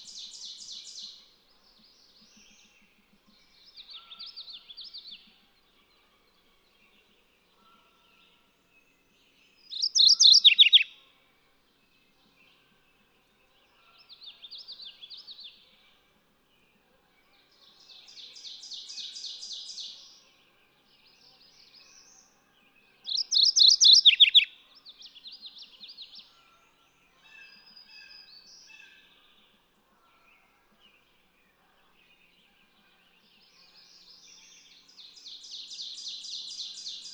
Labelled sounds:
Mourning Warbler (Geothlypis philadelphia)
- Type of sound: song